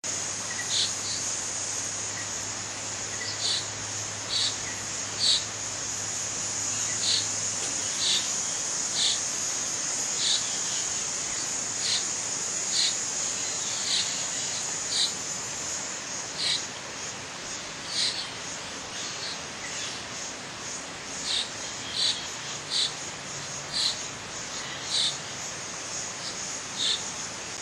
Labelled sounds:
Green Jay (Cyanocorax luxuosus)
- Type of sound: call
- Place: Puerto Vallarta, Jalisco, Mexico
- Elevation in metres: 0
- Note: Certainly this species. Probably call of a juvenile